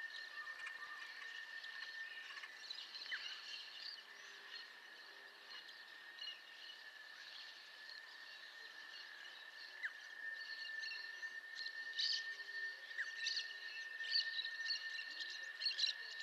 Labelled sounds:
Bolivian Blackbird (Oreopsar bolivianus)